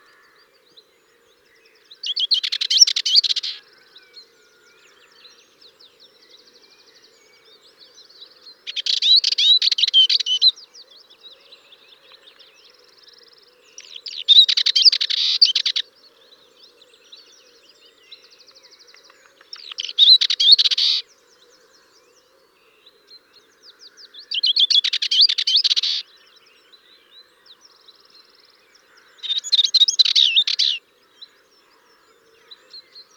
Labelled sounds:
Dartford Warbler (Curruca undata)
- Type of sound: song